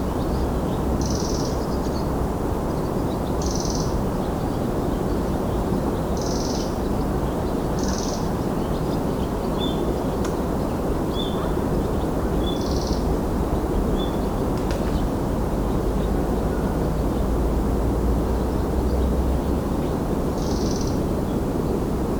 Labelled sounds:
Red-breasted Flycatcher (Ficedula parva)
- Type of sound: call